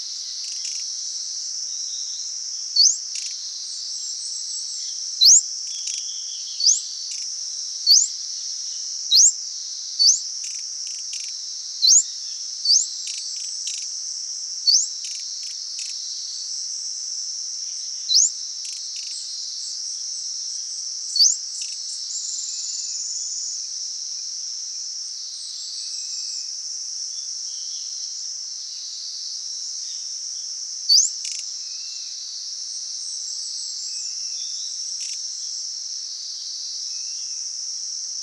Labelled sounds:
Grey-cheeked Warbler (Phylloscopus poliogenys)
- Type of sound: call